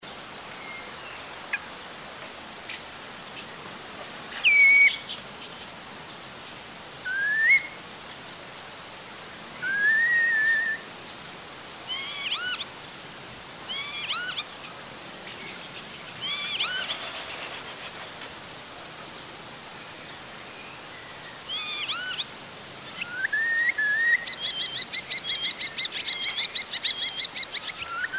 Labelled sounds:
Common Starling (Sturnus vulgaris)
- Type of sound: song
- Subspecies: vulgaris
- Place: Blåvand Fuglestation, Denmark
- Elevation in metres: 6
- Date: 2016-05-06 20:00
- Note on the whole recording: Recorded evenings and mornings 6-8 May. Male singing and displaying on rooftop. Imitating jackdaw, lapwing and others. Sounds with high-pitched elements such as at 00:45 - 53 s typical during display of open wings moved in circles while neck feathers raised